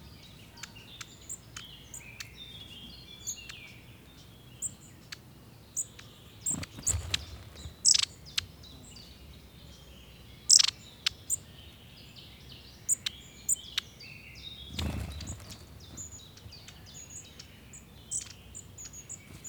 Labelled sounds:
Long-tailed Tit (Aegithalos caudatus)